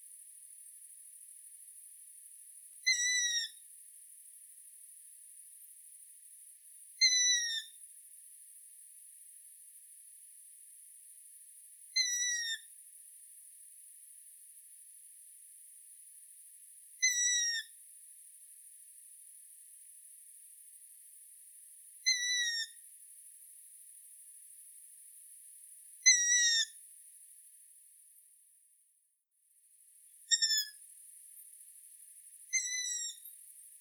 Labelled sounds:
Long-eared Owl (Asio otus)